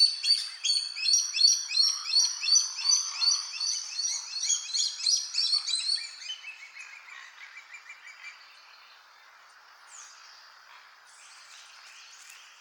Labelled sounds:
Common Black Hawk (Buteogallus anthracinus)
- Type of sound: song